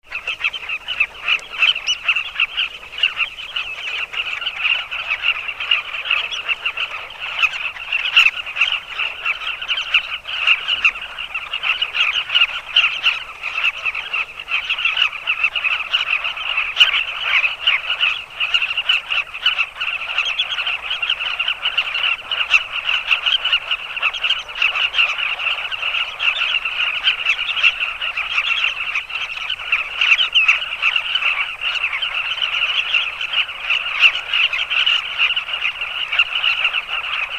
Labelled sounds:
Southern Carmine Bee-eater (Merops nubicoides)
- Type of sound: call
- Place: South Luangwa National Park Wamilombe, Zambia
- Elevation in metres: 520
- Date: 2006-10-25 06:30